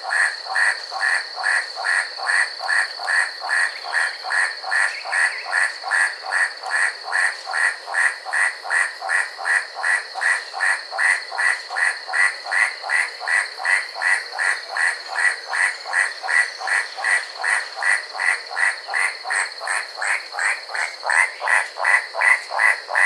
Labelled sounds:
White-striped Forest Rail (Rallicula leucospila)
- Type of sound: song